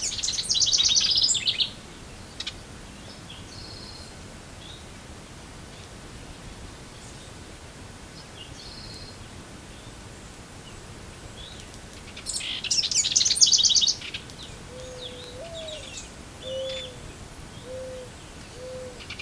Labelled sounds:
Mourning Dove (Zenaida macroura)
- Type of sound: song